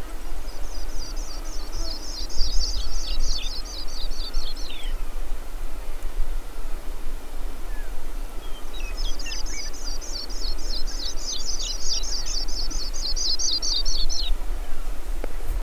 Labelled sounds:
Sprague's Pipit (Anthus spragueii)
- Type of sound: song